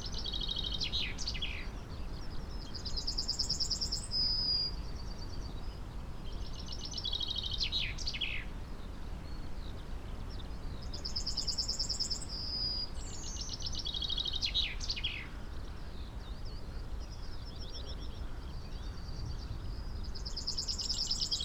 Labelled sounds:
Common Chaffinch (Fringilla coelebs)
- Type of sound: song